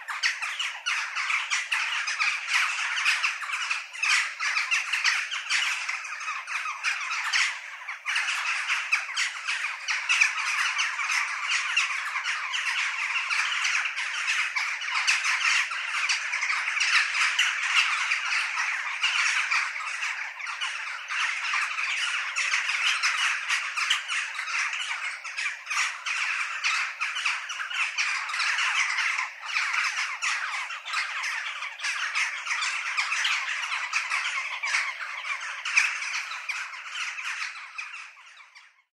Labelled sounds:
Western Jackdaw (Coloeus monedula)
- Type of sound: call